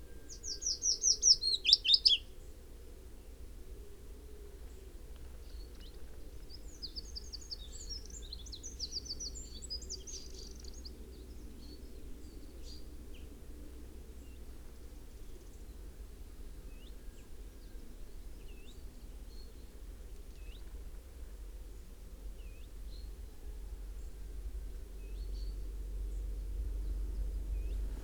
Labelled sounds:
Willow Warbler (Phylloscopus trochilus)
- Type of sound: song